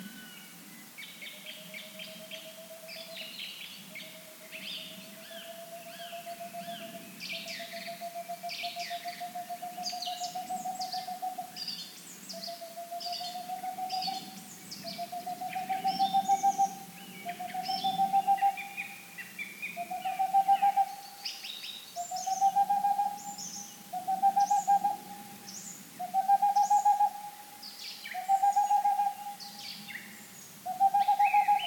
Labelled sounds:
Boreal Owl (Aegolius funereus)
- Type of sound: song
- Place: Grande-Rivière Château, Jura, Bourgogne-Franche-Comté, France
- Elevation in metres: 1100
- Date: 2021-03-30 21:00